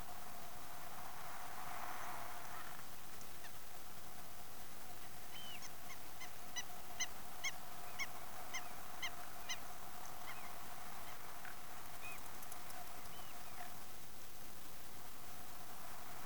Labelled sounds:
Black-tailed Godwit (Limosa limosa)
- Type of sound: call
- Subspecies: islandica
- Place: Tacumshin Lake (East End), County Wexford, Ireland
- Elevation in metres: 0
- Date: 2023-09-04 00:30
- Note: Chatting call from feeding bird